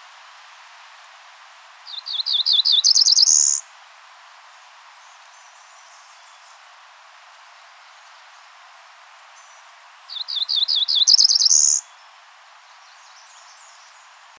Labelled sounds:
Cerulean Warbler (Setophaga cerulea)
- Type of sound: song